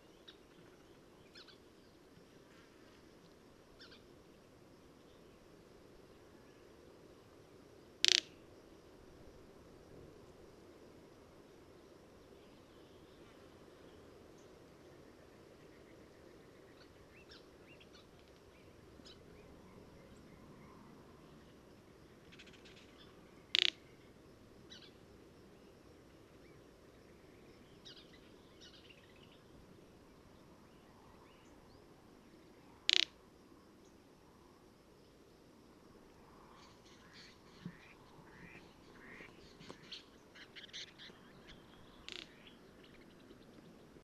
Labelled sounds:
Greater Roadrunner (Geococcyx californianus)